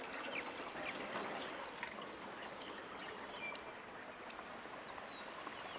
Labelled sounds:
Grey Wagtail (Motacilla cinerea)
- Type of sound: call
- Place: Chiang Dao paddies, Thailand
- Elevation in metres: 390
- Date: 2016-02-27 13:08